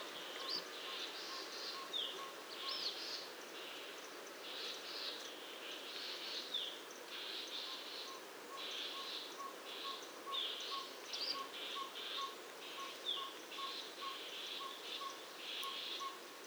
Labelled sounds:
Mountain Pygmy Owl (Glaucidium gnoma)
- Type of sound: call